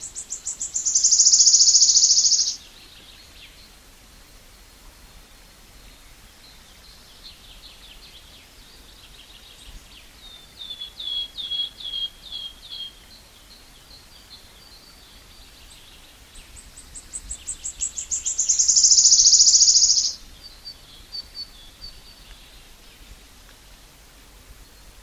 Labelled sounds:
Wood Warbler (Phylloscopus sibilatrix)